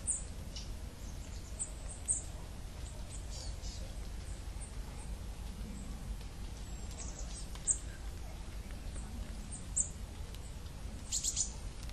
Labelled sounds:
Chestnut-backed Chickadee (Poecile rufescens)
- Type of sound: call